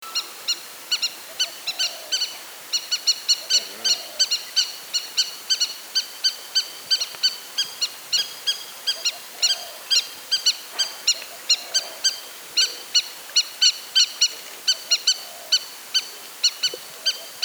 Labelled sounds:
River Lapwing (Vanellus duvaucelii)
- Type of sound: call
- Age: adult
- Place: Paletwa, Mindat, Chin State, Myanmar
- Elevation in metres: 300
- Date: 2012-11-14 07:30